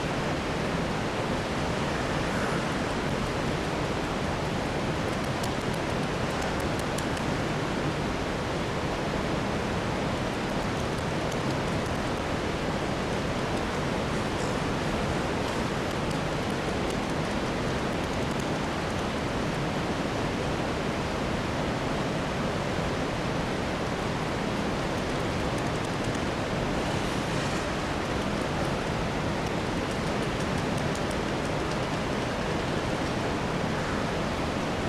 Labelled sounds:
Oilbird (Steatornis caripensis)